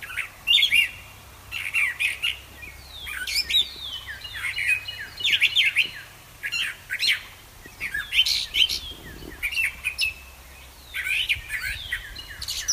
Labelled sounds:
Brown Thrasher (Toxostoma rufum)
- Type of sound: song